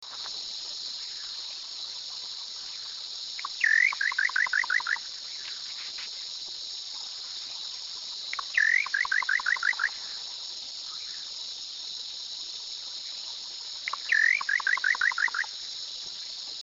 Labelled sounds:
Little Nightjar (Setopagis parvula)
- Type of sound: Song
- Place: Rio Sono, Tocantins, Brazil
- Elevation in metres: 220
- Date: 2006-09-02 20:37